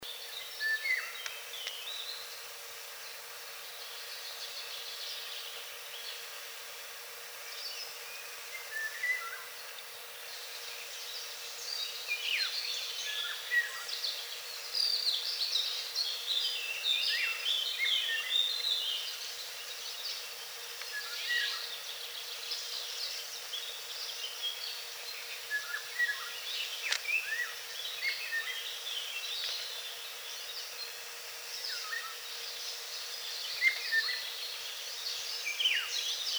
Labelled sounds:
Eurasian Golden Oriole (Oriolus oriolus)
- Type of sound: call, song
- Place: Seeloch near Lauffen am Neckar, Germany
- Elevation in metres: 180
- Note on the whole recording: Natural vocalizations of male in wooded park. Recorded with inferior equipment